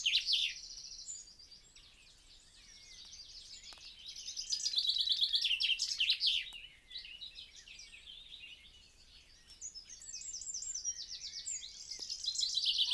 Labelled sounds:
Common Chaffinch (Fringilla coelebs)
- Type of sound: song